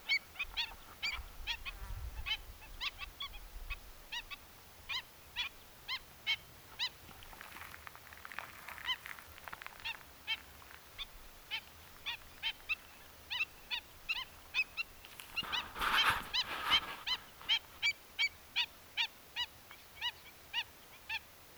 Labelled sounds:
Black-winged Stilt (Himantopus himantopus)
- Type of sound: call